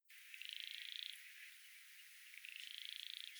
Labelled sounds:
Baillon's Crake (Zapornia pusilla)
- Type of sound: song
- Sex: male
- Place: Landje van Geijsel (near Ouderkerk aan de Amstel), Ouder-Amstel, Noord-Holland, Netherlands
- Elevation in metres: 0
- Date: 2017-05-30 19:06